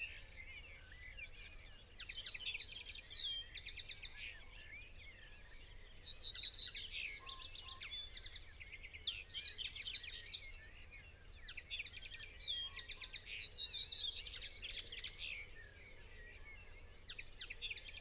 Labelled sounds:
Yellowhammer (Emberiza citrinella)
- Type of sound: song